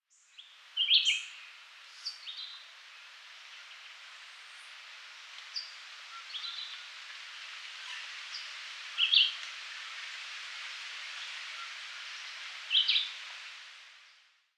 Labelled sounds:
Golden-fronted Greenlet (Pachysylvia aurantiifrons)
- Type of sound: song
- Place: Bosque de Don Gregorio, Vereda Caribabare, Tame, Arauca, Colombia
- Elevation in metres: 280
- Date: 2015-03-28 07:55